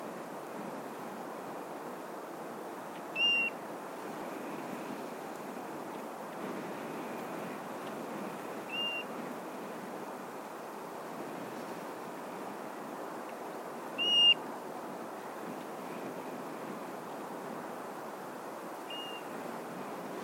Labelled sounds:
European Golden Plover (Pluvialis apricaria)
- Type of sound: flight call
- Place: Kortrijk, West-Vlaanderen, Vlaanderen, Belgium
- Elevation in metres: 50
- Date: 2016-11-25 10:00